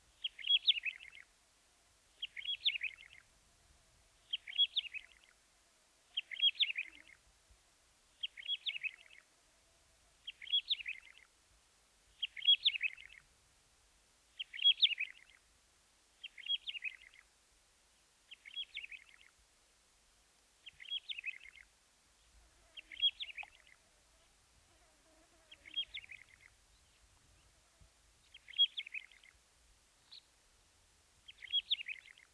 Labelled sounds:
Red Lark (Calendulauda burra)
- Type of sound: song